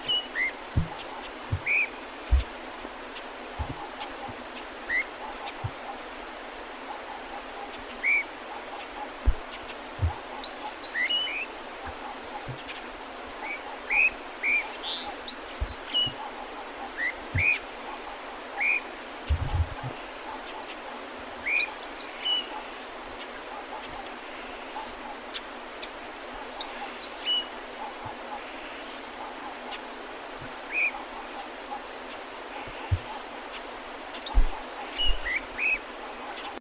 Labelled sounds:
Saffron-cowled Blackbird (Xanthopsar flavus)
- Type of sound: song